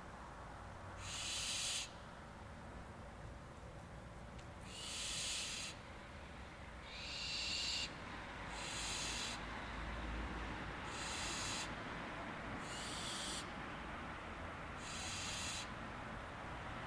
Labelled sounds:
Western Barn Owl (Tyto alba)